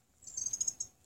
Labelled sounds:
African Dusky Flycatcher (Muscicapa adusta)
- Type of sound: call
- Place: Stellenbosch, Cape Winelands, Western Cape, South Africa
- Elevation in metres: 140
- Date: 2016-01-06 08:00
- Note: Habitat - riverine mountain fynbos